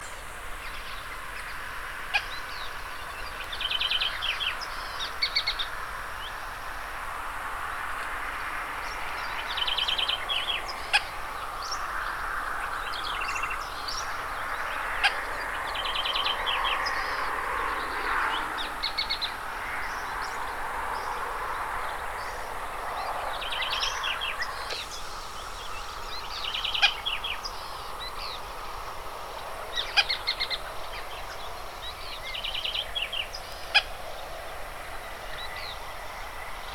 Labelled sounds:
Bicolored Hawk (Accipiter bicolor)
- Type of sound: call
- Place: Quibor - Sanare road, Lara, Venezuela
- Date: 2000-07-22 08:00
- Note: ID certainty 100%. (Archiv. tape 111 side A track 18 seq. B)